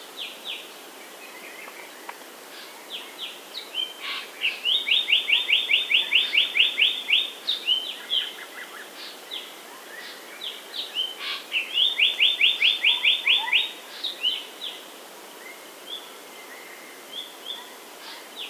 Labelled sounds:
Ashy Drongo (Dicrurus leucophaeus)
- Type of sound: song